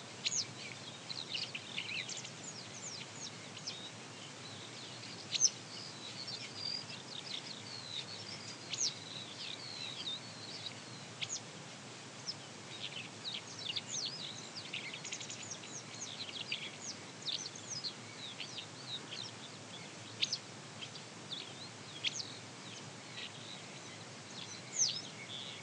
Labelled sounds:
Citrine Wagtail (Motacilla citreola)